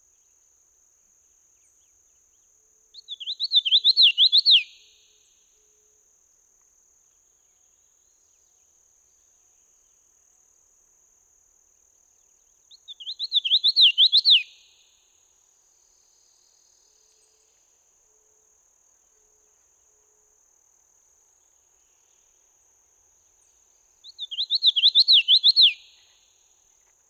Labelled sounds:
Bahama Yellowthroat (Geothlypis rostrata)
- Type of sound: song